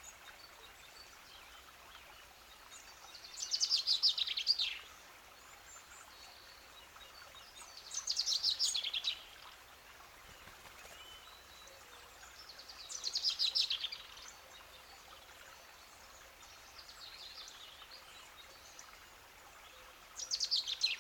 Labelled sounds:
Common Chaffinch (Fringilla coelebs)